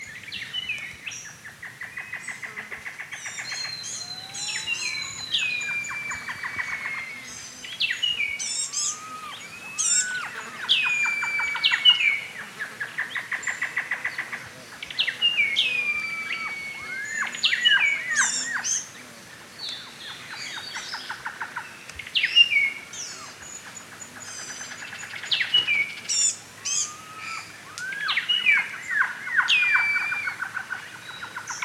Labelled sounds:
Flammulated Flycatcher (Ramphotrigon flammulatum)
- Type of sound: song
- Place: Playa de Oro Road, Colima, Mexico
- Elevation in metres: 0
- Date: 2002-03-28 09:30
- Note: ID certainty 100%. (Archiv. tape 143 side A track 45 seq. B)